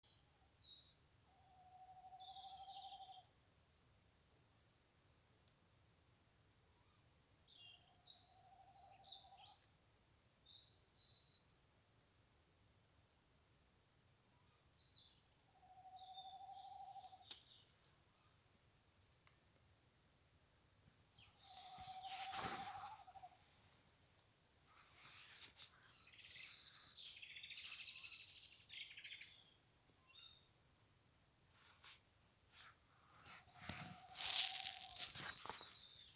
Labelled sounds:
Tawny Owl (Strix aluco)
- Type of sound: call
- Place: Fléron, Liège, Wallonie, Belgium
- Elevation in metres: 240
- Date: 2020-04-26 21:30
- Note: Heard these calls during setup of a bat survey. Old meadow and trees near a steep wooded area. The sound seemed to come out of the wood. Recorded on a smartphone. Not even sure it was a bird